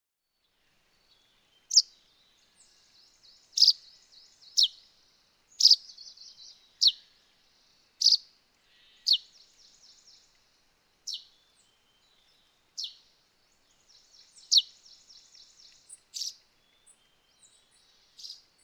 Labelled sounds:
Russet Sparrow (Passer cinnamomeus)